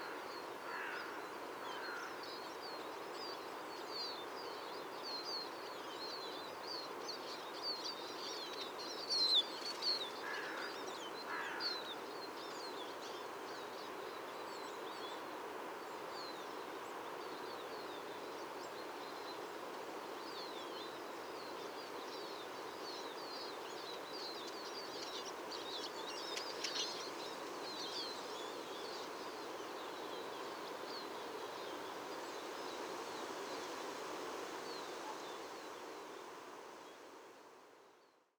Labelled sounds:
Eurasian Siskin (Spinus spinus)